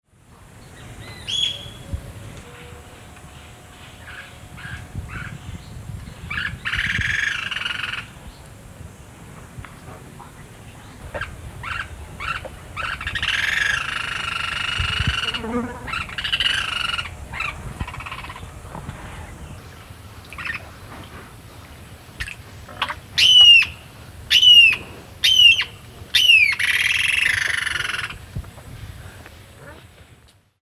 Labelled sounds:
White-eared Jacamar (Galbalcyrhynchus leucotis)
- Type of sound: call, song
- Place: Orellana: Laguna Añangu ('Napo Wildlife Center'), s-bank Río Napo, Ecuador
- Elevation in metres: 230
- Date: 1995-12-12